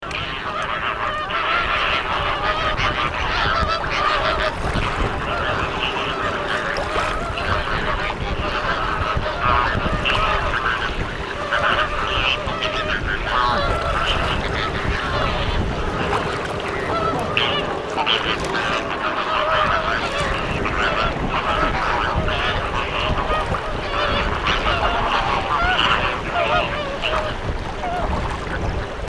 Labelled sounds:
American Flamingo (Phoenicopterus ruber)
- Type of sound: call
- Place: Santuario de Flora y Fauna Los Flamencos, La Guajira, Colombia
- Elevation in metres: 0
- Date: 2014-01-20 11:00